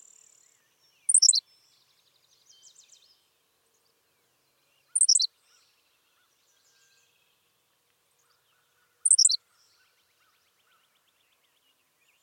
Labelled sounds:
Henslow's Sparrow (Centronyx henslowii)
- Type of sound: song